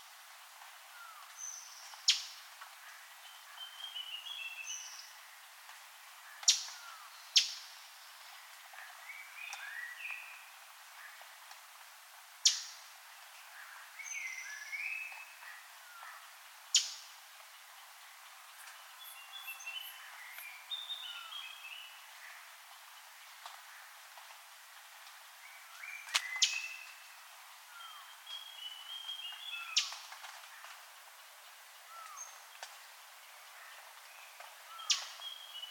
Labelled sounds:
Evergreen Forest Warbler (Bradypterus lopezi)
- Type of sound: call